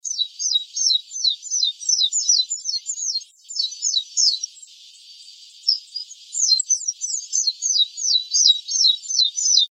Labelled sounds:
Orange-crowned Fairywren (Clytomyias insignis)
- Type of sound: song
- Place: Tari Valley, Southern Highlands Province, Papua New Guinea
- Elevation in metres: 2400
- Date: 1990-07-21 07:00